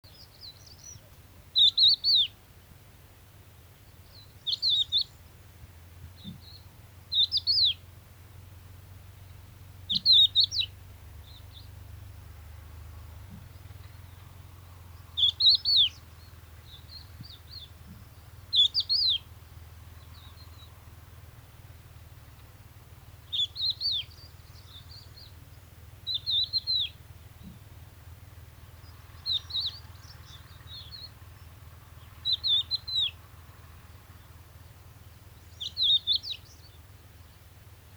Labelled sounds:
Crested Lark (Galerida cristata)
- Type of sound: call
- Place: Vermiosa, Figueira de Castelo Rodrigo, Guarda, Portugal
- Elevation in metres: 650
- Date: 2019-03-03 09:30